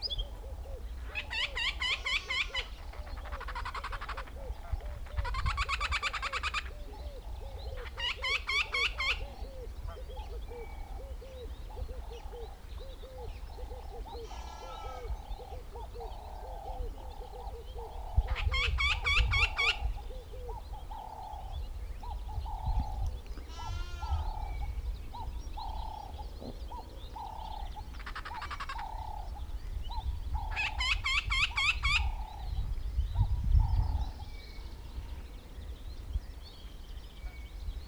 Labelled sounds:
Red-throated Wryneck (Jynx ruficollis)
- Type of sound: song